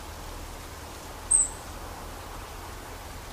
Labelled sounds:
European Robin (Erithacus rubecula)
- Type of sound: flight call
- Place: Pléhédel, Côtes-d'Armor, Bretagne, France
- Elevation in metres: 90
- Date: 2020-10-31 09:30
- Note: Continuous diurnal recording